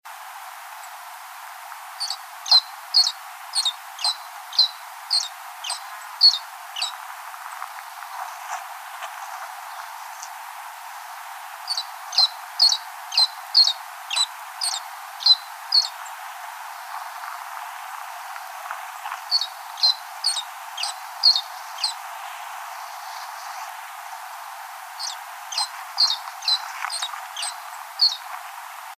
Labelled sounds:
Black-hooded Sierra Finch (Phrygilus atriceps)
- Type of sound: song
- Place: Antofagasta de la Sierra-Catamarca-Argentina, Argentina
- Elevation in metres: 3000
- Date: 2008-02-09 15:00